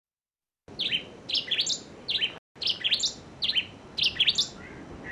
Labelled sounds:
Superciliated Wren (Cantorchilus superciliaris)
- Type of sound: song
- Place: Mancora (Piura), Peru
- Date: 2003-05-25 10:00